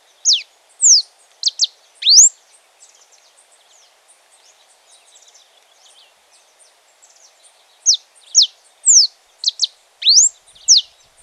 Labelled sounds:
Ringed Warbling Finch (Microspingus torquatus)